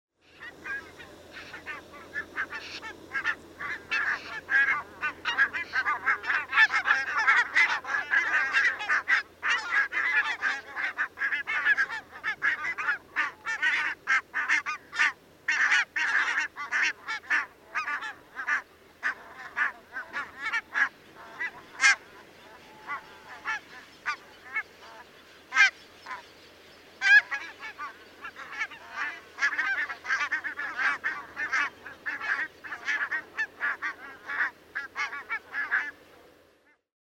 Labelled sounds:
Barnacle Goose (Branta leucopsis)
- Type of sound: flight call
- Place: Ossenisse, Hulst, Zeeland, Netherlands
- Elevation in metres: 0
- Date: 2020-09-20 07:30
- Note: Groups flying from their roost to feeding grounds at dawn